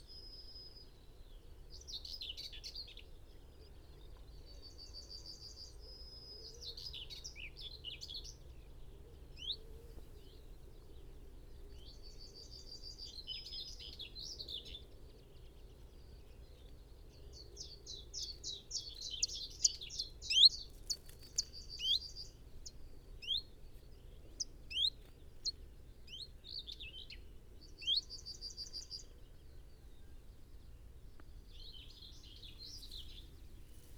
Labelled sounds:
Common Chiffchaff (Phylloscopus collybita)